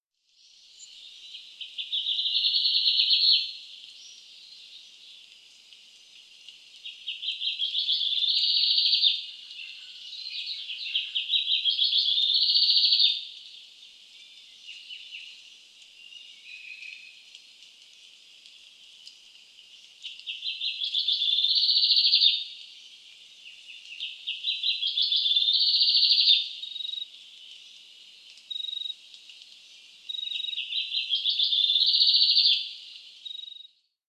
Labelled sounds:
Two-banded Warbler (Myiothlypis bivittata)
- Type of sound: song
- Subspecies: bivittata
- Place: Pilcopata area, Madre de Dios, Peru
- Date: 2009-07-29 17:00
- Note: ID certainty 100%. (Archiv. tape 546 side A track 121 seq. A)